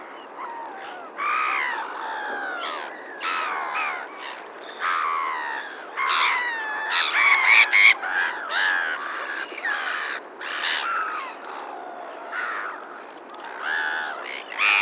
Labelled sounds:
Black-headed Gull (Chroicocephalus ridibundus)
- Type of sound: call, flight call
- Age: adult, juvenile
- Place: Yverdon-les-Bains, Vaud, Switzerland
- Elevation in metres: 440
- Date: 2021-01-18 08:30
- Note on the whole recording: various calls of birds of various age